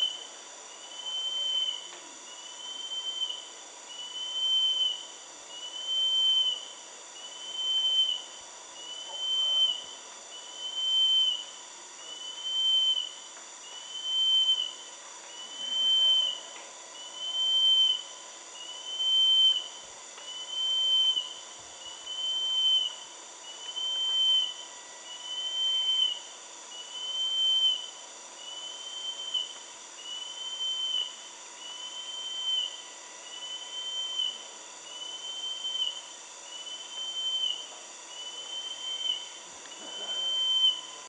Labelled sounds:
Black-headed Tailorbird (Orthotomus nigriceps)
- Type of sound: song